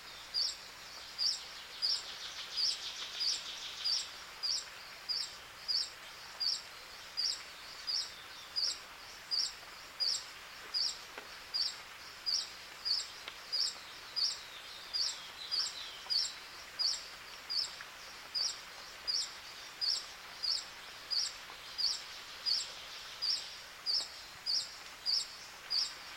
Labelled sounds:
Long-billed Hermit (Phaethornis longirostris)